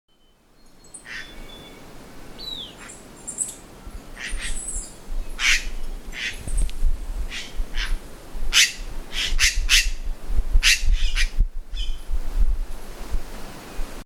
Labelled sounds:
Unicolored Jay (Aphelocoma unicolor)
- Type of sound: begging call, call
- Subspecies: griscomi
- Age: juvenile
- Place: RN Dipilto-Jalapa--Sendero Las Huellas del Mogoton (arriba del 1600 m), Nueva Segovia, Nicaragua
- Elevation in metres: 1900
- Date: 2016-06-14 07:00
- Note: Brief series of calls between an apparent pair of Aphelocoma unicolor. A juvenile bird can be heard begging in the background near the end of the cut